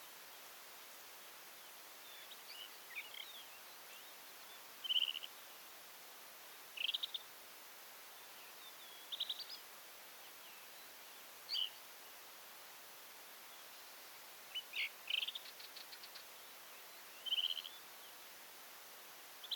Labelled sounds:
Rufous-tailed Scrub Robin (Cercotrichas galactotes)
- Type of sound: song
- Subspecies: galactotes
- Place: Córdoba (near Santa Cruz), Córdoba, Andalucía, Spain
- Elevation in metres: 280
- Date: 2022-07-06